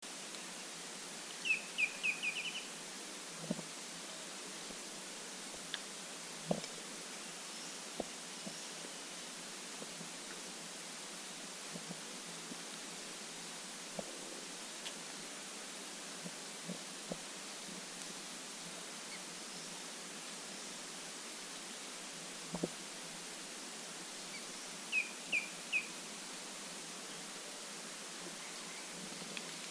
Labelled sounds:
Black-capped Becard (Pachyramphus marginatus)
- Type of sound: call
- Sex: male
- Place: Taquara - Belmonte, Bahia, Brazil
- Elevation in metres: 220
- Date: 2016-08-30 07:00
- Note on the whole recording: FCF01812 - Fonoteca Casa da Floresta